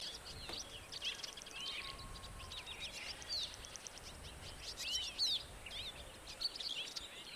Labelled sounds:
Lesser Striped Swallow (Cecropis abyssinica)
- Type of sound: flight call, song
- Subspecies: puella
- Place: Cosrou, Dabou, Lagunes, Ivory Coast
- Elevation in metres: 80
- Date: 2016-02-21 09:00
- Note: Birds perched and singing, others flying